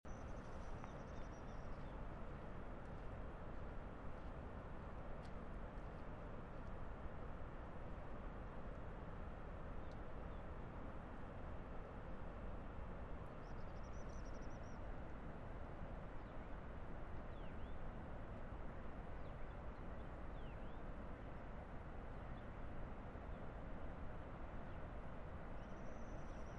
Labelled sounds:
Andean Swift (Aeronautes andecolus)
- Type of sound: call
- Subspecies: parvulus
- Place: Huarochirí, Lima, Peru
- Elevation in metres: 1300
- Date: 2016-07-31 06:30
- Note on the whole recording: Calls from a distant flock (c. 400 m away)